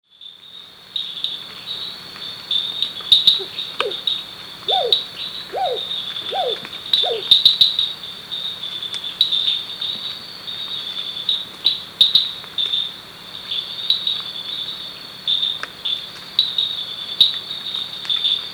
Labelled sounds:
Mottled Owl (Strix virgata)
- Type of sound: call, song
- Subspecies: virgata
- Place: Azuay: upper Yunguilla Valley, Ecuador
- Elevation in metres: 1650
- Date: 2002-02-28 18:55